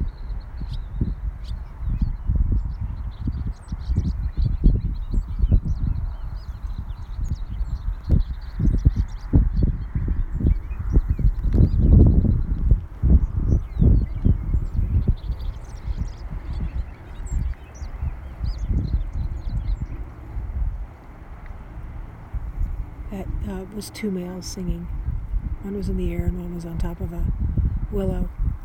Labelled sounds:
Bobolink (Dolichonyx oryzivorus)
- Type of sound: song